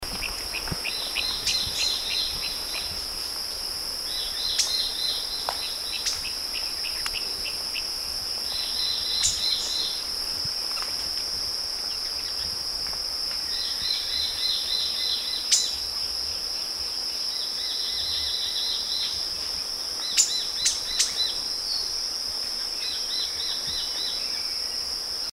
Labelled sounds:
White-bellied Crested Flycatcher (Elminia albiventris)
- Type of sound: call
- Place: Lake Awing, Bamenda Highlands, Cameroon
- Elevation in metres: 1300
- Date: 2012-04-06
- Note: two birds moving with a small bird party on a slope just above the lake, the noisy birds in the back ground are Grey Apalis, the 'whit' notes are the flycatchers